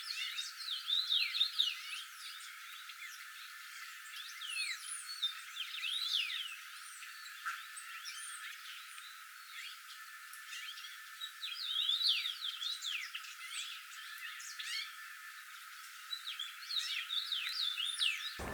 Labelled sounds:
Common Rosefinch (Carpodacus erythrinus)